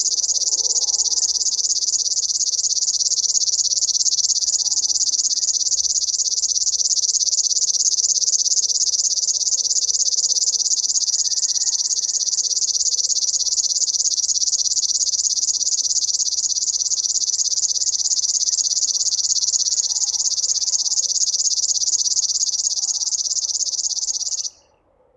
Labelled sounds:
River Warbler (Locustella fluviatilis)
- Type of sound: song